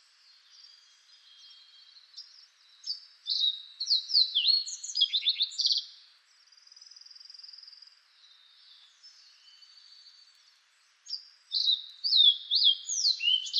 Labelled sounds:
Sooty Fox Sparrow (Passerella unalaschcensis)
- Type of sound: song